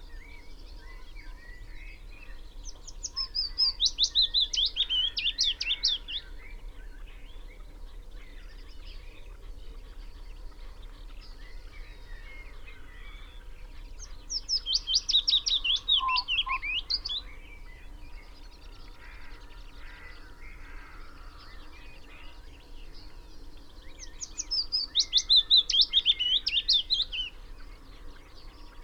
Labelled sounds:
Willow Warbler (Phylloscopus trochilus)
- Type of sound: song